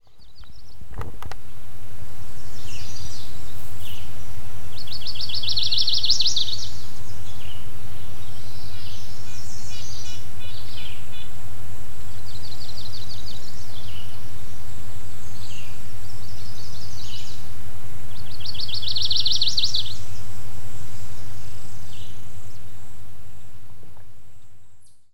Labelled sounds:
Chestnut-sided Warbler (Setophaga pensylvanica)
- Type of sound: song
- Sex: male
- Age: adult
- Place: Point Deroche Road 2, Canada
- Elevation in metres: 10
- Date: 2020-07-10 07:17